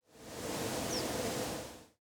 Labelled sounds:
Common Reed Bunting (Emberiza schoeniclus)
- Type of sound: nocturnal flight call
- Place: Cordes-sur-Ciel, Tarn, Occitanie, France
- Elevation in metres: 280
- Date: 2023-03-06 06:15
- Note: High-pass filtered. dcr-302 + clippy em272 + 30cm parabola